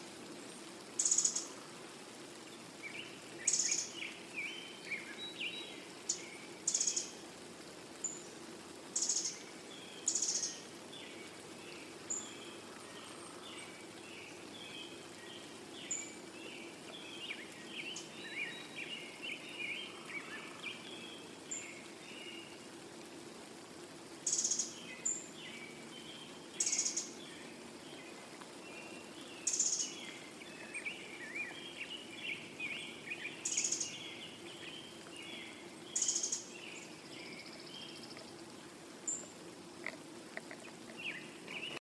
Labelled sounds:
Pacific Wren (Troglodytes pacificus)
- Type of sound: call